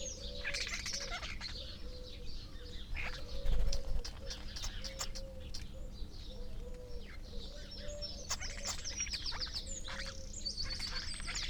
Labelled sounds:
Common Starling (Sturnus vulgaris)